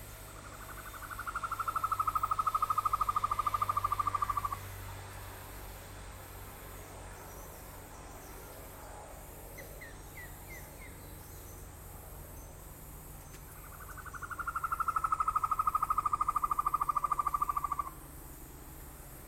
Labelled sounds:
Masked Antpitta (Hylopezus auricularis)
- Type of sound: song